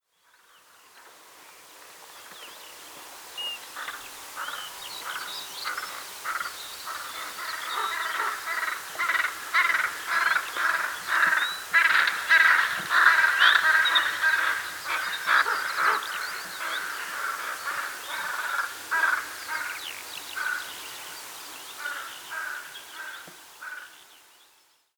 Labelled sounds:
Hooded Crow (Corvus cornix)
- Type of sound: alarm call, flight call, mobbing
- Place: Malga San Giorgio, Lessinia, Verona, Veneto, Italy
- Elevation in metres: 1500
- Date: 2013-05-12 11:30